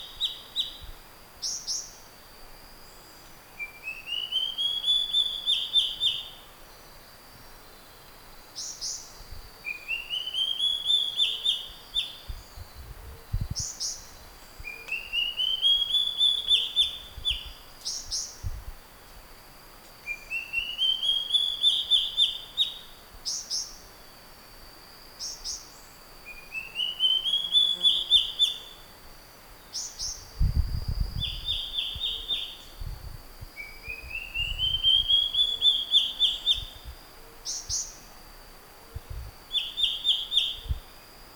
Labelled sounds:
White-tailed Flycatcher (Cyornis concretus)